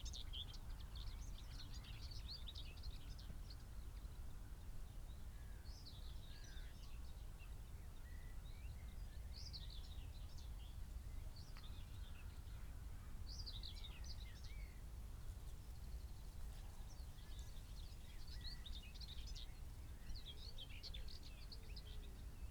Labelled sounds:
Common Whitethroat (Curruca communis)
- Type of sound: song